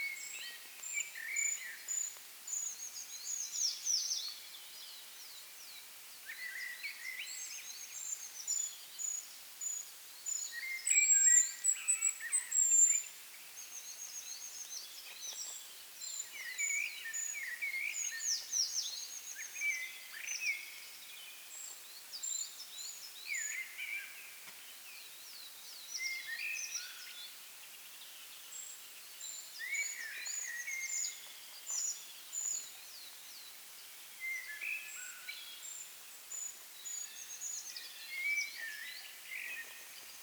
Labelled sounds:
Hazel Grouse (Tetrastes bonasia)
- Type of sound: song